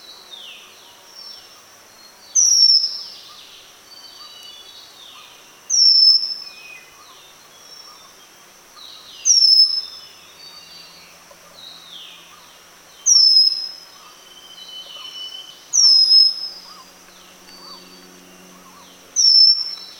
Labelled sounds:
White-crowned Forktail (Enicurus leschenaulti)
- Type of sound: call